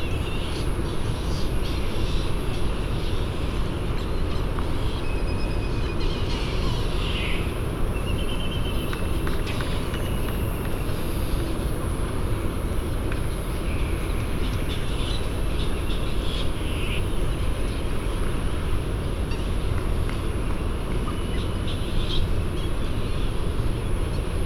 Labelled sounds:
Bonin Petrel (Pterodroma hypoleuca)